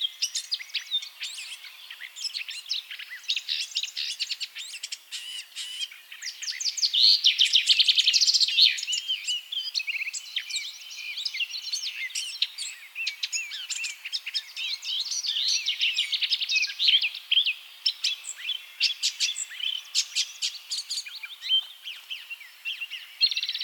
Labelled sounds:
Eurasian Blackcap (Sylvia atricapilla)